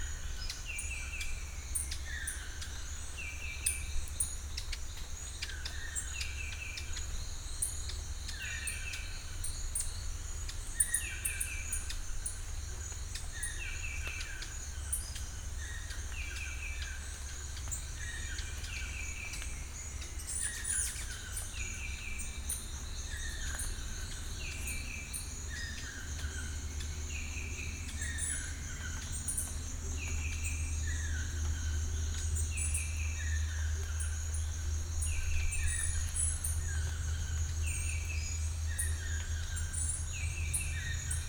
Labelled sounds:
Grey-headed Tanager (Eucometis penicillata)
- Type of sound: call